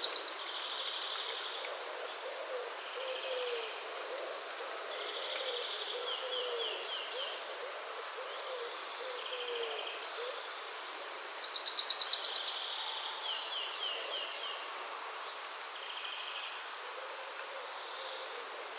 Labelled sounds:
Yellowhammer (Emberiza citrinella)
- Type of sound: song